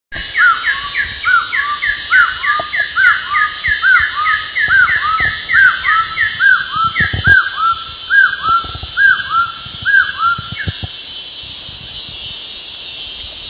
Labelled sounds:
Hainan Partridge (Arborophila ardens)
- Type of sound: song
- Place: Jianfengling Nature Reserve, Hainan Island, China
- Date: 2013-06-06